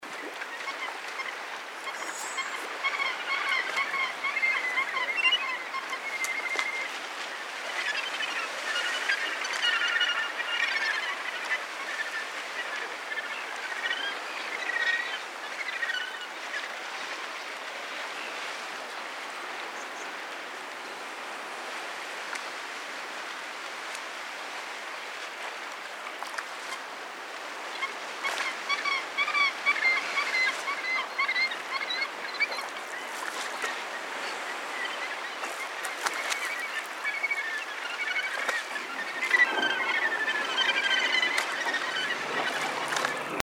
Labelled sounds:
Australasian Gannet (Morus serrator)
- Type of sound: call
- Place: Sea Stacks, Hauraki Gulf, New Zealand
- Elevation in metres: 0
- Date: 2015-11-26 13:00
- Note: Natural vocalizations from various birds at nesting colony on sea stacks. Mostly, vocalizations were given as birds flew in and jostled others upon landing. Some wind and wave noise